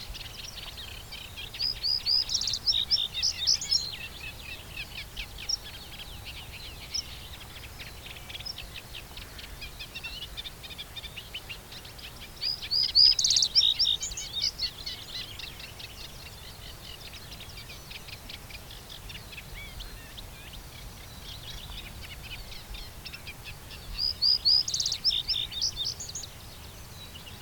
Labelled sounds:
Common Reed Bunting (Emberiza schoeniclus)
- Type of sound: song
- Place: Kalmthout, Antwerpen, Vlaanderen, Belgium
- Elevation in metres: 20
- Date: 2018-06-09 00:00